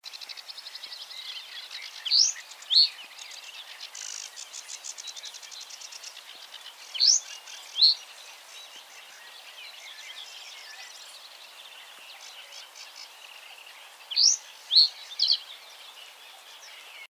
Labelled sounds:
Common Reed Bunting (Emberiza schoeniclus)
- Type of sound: song
- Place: Way N of "Schwedter Querfahrt" from Lock to Oder, Germany
- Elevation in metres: 0
- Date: 2021-05-16 10:59